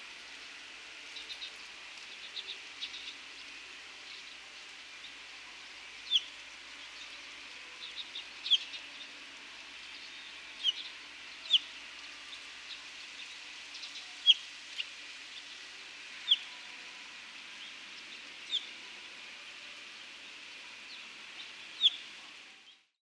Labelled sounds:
Saxaul Sparrow (Passer ammodendri)